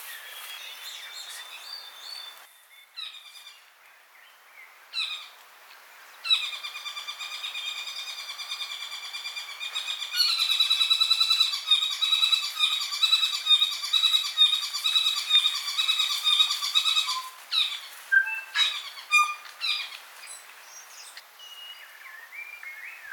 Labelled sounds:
North Island Saddleback (Philesturnus rufusater)
- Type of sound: song